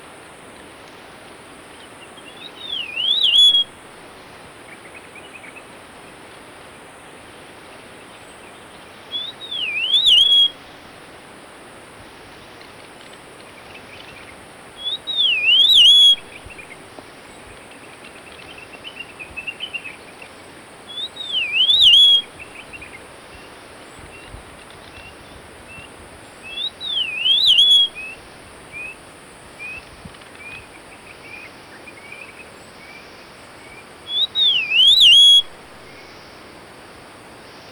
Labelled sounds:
Sunda Bush Warbler (Horornis vulcanius)
- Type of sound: song